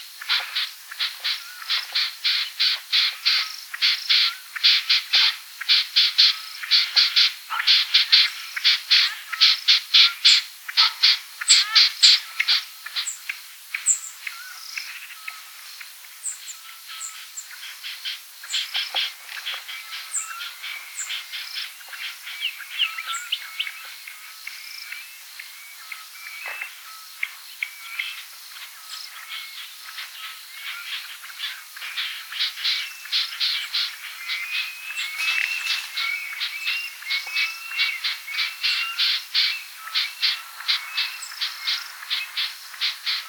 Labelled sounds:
Red-legged Partridge (Alectoris rufa)
- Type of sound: song